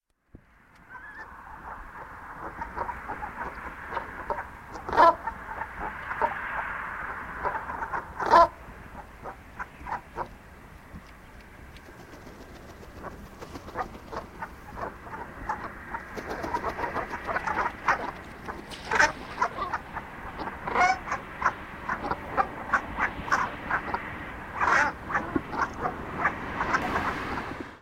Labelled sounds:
Brant Goose (Branta bernicla)
- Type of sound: call
- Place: Oesterdam, Netherlands
- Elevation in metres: 0
- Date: 2010-12-06